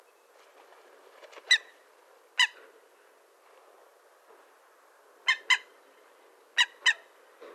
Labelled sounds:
Andean Gull (Chroicocephalus serranus)
- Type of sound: call
- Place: Lago Chungara, PN Lauca, XV Region, Chile
- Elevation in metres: 4600
- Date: 2015-04-29 10:00